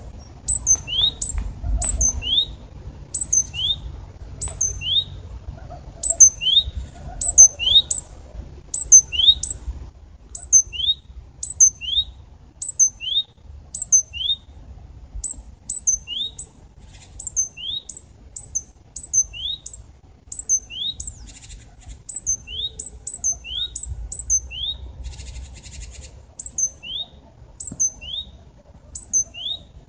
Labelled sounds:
Great Tit (Parus major)
- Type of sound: alarm call
- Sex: male
- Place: Cidadelha de Aguiar, Vila Pouca de Aguiar, Vila Real, Portugal
- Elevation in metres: 750
- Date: 2016-03-14 16:00